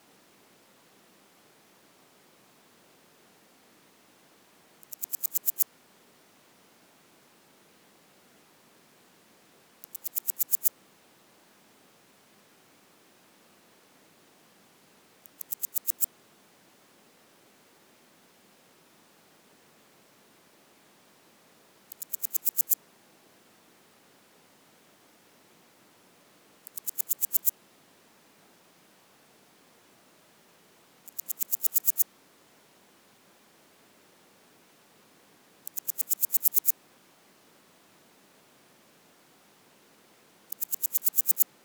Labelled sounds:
Iberian Desert Grasshopper (Xerohippus occidentalis)
- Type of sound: calling song